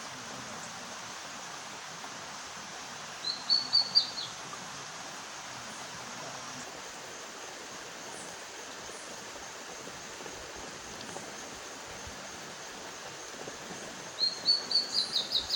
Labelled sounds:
Dull-mantled Antbird (Sipia laemosticta)
- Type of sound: song